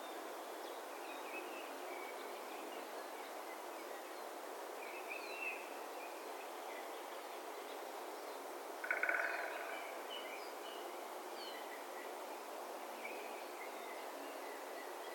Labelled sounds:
Great Spotted Woodpecker (Dendrocopos major)